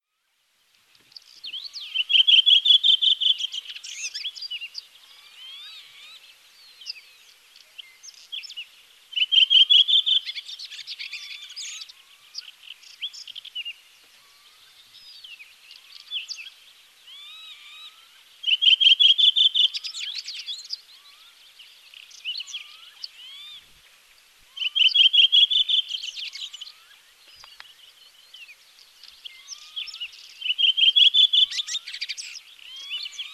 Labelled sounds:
Redwing (Turdus iliacus)
- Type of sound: song
- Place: Koira-aho, Kannusjärvi, Hamina, Kymenlaakso, Finland
- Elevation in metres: 50
- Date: 2020-05-12 05:30